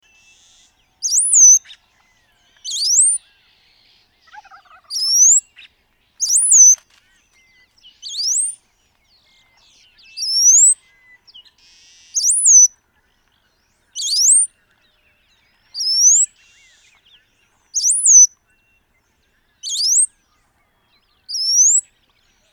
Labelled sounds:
Grey-winged Inca Finch (Incaspiza ortizi)
- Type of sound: call, song
- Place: Hacienda Limón, west of Balsas, Cajamarca, Peru
- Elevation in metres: 2100
- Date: 2012-10-29 07:00
- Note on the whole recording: song from one of a pair in response to playback, with a few quiet calls from the other of the pair in the background. These birds were moving through dense but fairly short shrubby habitat on the slopes of a dry canyon